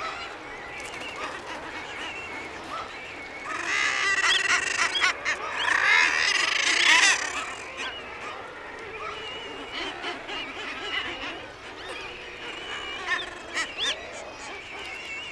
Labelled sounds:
Common Murre (Uria aalge)